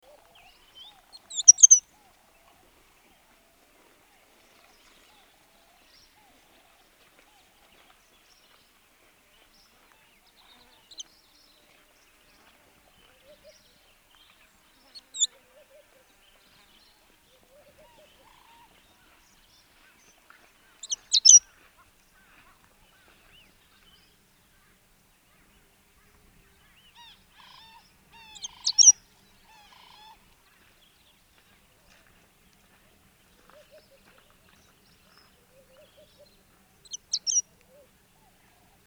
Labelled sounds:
Foxy Lark (Calendulauda alopex)
- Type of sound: song
- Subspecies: intercedens
- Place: Yabello - Mega Road, 26 km south of Yabello, Ethiopia
- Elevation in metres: 1500
- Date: 2015-01-07 06:45
- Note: natural vocalization; simple song (or calls?) from the same bird as in XC267625